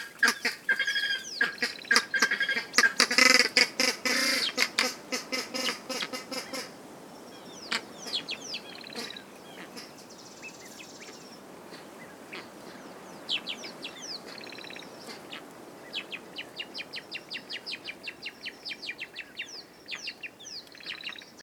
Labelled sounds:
Crested Guineafowl (Guttera pucherani)
- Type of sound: call